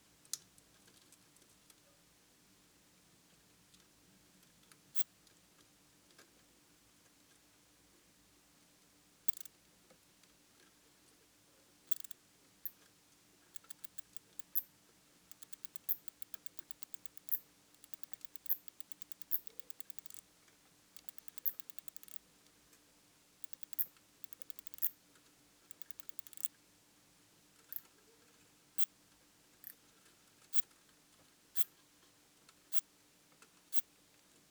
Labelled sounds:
Mediterranean Katydid (Phaneroptera nana)